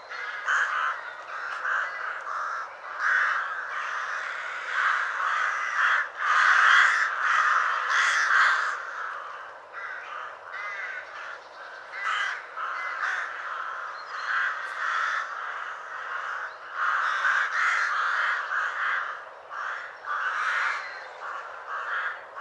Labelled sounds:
Rook (Corvus frugilegus)
- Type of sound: call